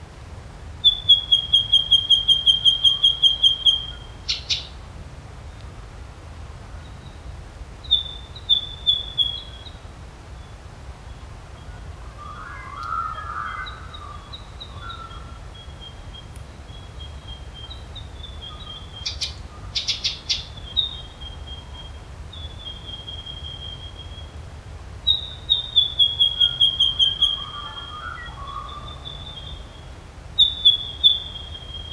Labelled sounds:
Eastern Yellow Robin (Eopsaltria australis)
- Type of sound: call, dawn song, song
- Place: Eltham, Shire of Nillumbik, Victoria, Australia
- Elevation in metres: 40
- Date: 2023-05-13 07:00
- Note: Cloudy morning dawn chorus with a number of Eastern Yellow Robins calling